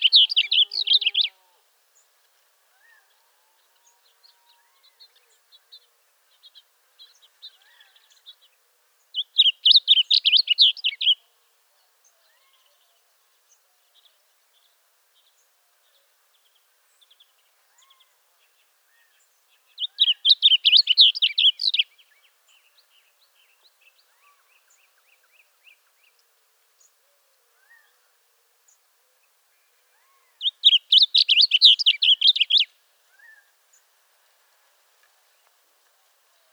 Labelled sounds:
Blue Grosbeak (Passerina caerulea)
- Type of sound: song